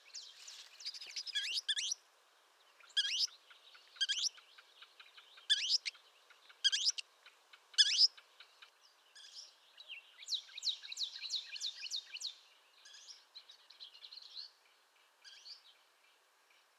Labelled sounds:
Thick-billed Kingbird (Tyrannus crassirostris)